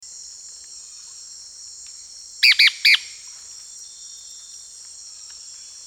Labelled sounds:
Eastern Woodhaunter (Automolus subulatus)
- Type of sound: call
- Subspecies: subulatus
- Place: Yasuní Research Station, Parque Nacional Yasuní, Orellana, Ecuador
- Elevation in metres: 250
- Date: 2010-08-17 17:40
- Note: call given as the bird took flight